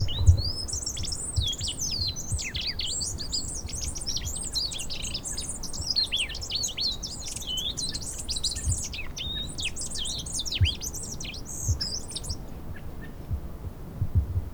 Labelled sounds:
Pale-naped Brushfinch (Atlapetes pallidinucha)
- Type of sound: song
- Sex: female, male
- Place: Reserva Natural Parque Jaime Duque, Colombia
- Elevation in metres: 2700
- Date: 2019-03-17 08:00